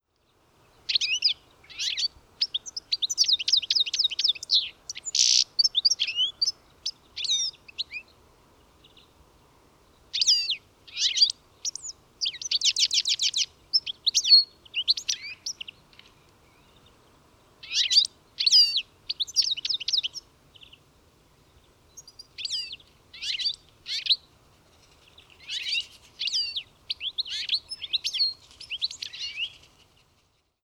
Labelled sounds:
European Goldfinch (Carduelis carduelis)
- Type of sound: song
- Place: Umeå stad, Västerbottens län, Sweden
- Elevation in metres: 10
- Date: 2021-02-10 13:00